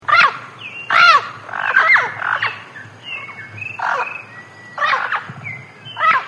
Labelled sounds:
Yellow-crowned Amazon (Amazona ochrocephala)
- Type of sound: call
- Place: General location in Beni department, Beni, Bolivia
- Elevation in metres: 125
- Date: 1998-06-17 17:40
- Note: Certainty: 95%